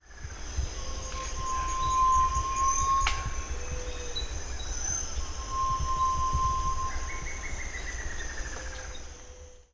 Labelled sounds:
White-throated Tinamou (Tinamus guttatus)
- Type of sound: song
- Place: Reserva Biologica do Gurupi, Brazil
- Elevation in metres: 190
- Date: 2017-12-09 06:00